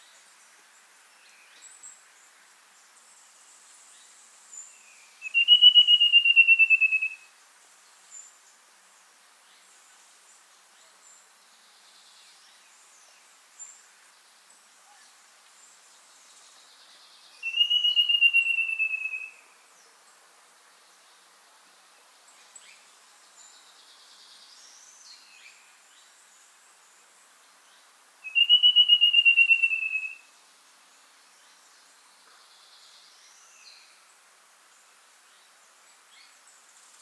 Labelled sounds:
Slaty-crowned Antpitta (Grallaricula nana)
- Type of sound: song